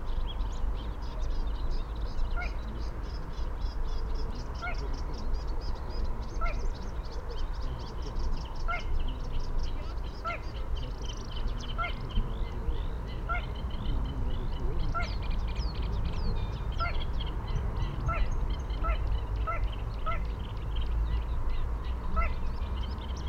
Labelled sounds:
Little Crake (Zapornia parva)
- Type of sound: song